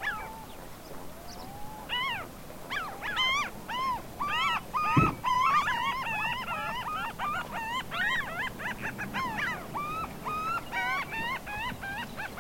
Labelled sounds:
Franklin's Gull (Leucophaeus pipixcan)
- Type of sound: call